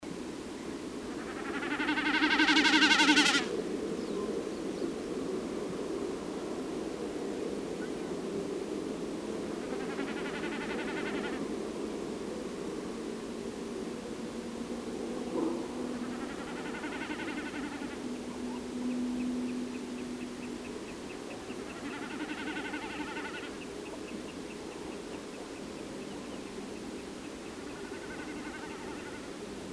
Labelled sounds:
Common Snipe (Gallinago gallinago)
- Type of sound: flight call, song
- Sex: male
- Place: Wieliszew (near Góra), Legionowo County, Masovian Voivodeship, Poland
- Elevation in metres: 70
- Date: 2013-04-18 19:30
- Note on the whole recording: Starting male; in 0:20.818 after short dive sited on the ground